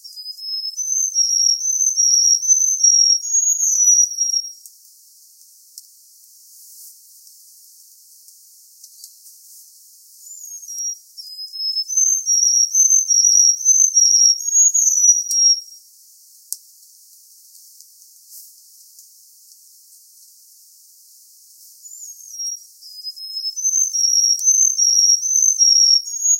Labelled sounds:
Rufous-browed Flycatcher (Anthipes solitaris)
- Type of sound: song